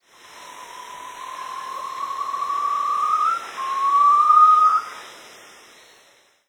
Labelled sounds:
Sulawesi Pitta (Erythropitta celebensis)
- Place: Tangkoko Nature Reserve, Sulawesi, Indonesia